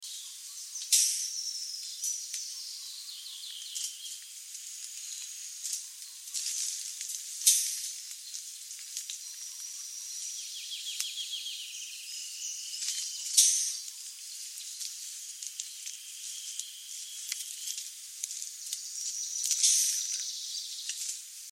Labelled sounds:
Scaly Ground Roller (Geobiastes squamiger)
- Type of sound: call
- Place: Toamasina Province; Andasibe-Mantadia National Park, Mantadia, Madagascar
- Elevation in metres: 969
- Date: 2010-11-18 9:18